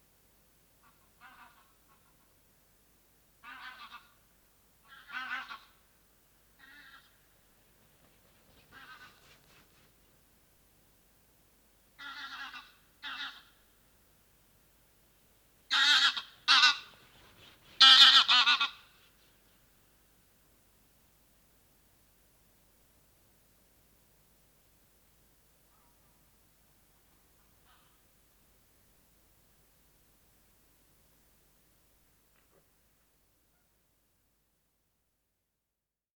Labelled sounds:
Greylag Goose (Anser anser)
- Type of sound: flight call